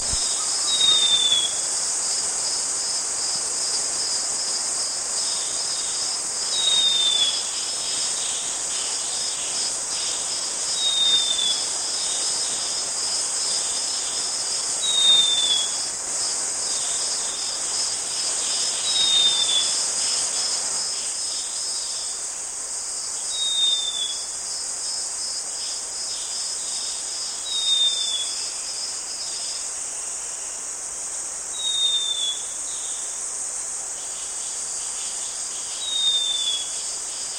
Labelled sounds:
Eyebrowed Wren-Babbler (Napothera epilepidota)
- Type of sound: call
- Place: Vu Qang, Ha Tinh Province, Vietnam
- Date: 1994-06-08
- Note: Previously published on AVoCet as AV5331. Certainty: 100%. ID determined by: not specifically indicated; recordist normally sees birds recorded and indicates if any question; matches knowns. GPS: Threatened Birds of Asia. could be song; high pitched whistle